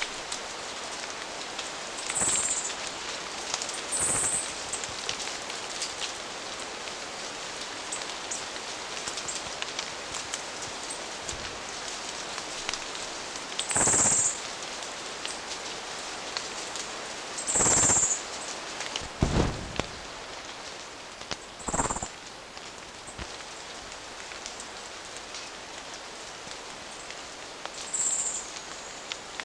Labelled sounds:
White-throated Oxylabes (Oxylabes madagascariensis)
- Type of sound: call